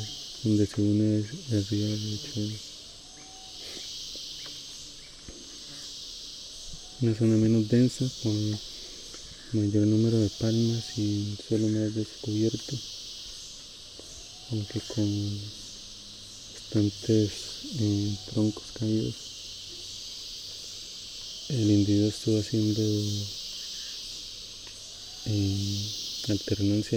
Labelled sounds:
Long-billed Hermit (Phaethornis longirostris)
- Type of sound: song